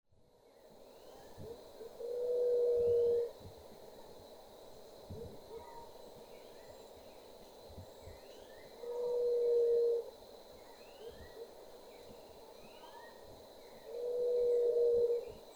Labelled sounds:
Grey-chested Dove (Leptotila cassinii)
- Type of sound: call
- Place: Parque Nacional Cerro Azul Meámbar, Honduras
- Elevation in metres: 760
- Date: 2015-04-24 07:30